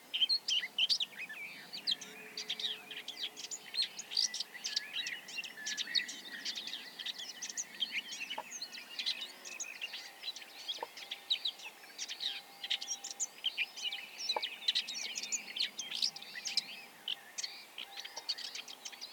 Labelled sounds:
Red-backed Shrike (Lanius collurio)
- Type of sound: song
- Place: Arrondissement de Saint-Claude (near Longchaumois), Jura, Bourgogne-Franche-Comté, France
- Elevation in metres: 900
- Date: 2022-06-01 06:00